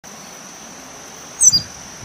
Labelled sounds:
Black-bellied Seedeater (Sporophila melanogaster)
- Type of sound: song
- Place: São Francisco de Paula, Rio Grande do Sul, Brazil
- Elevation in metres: 900
- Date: 2018-03-06 15:01